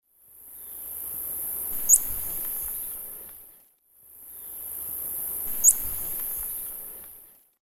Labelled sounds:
Grey-chinned Hermit (Phaethornis griseogularis)
- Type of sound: flight call
- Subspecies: griseogularis
- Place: Napo: km 11.6 Narupa-Loreto road, Ecuador
- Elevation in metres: 1275